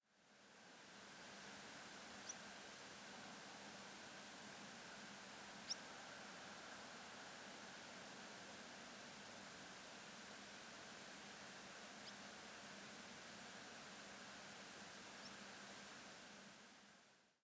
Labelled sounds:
Barn Swallow (Hirundo rustica)
- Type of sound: flight call, nocturnal flight call
- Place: Tychy Hetmańska (near Tychy), Tychy, śląskie, Poland
- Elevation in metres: 260
- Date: 2020-04-18 00:28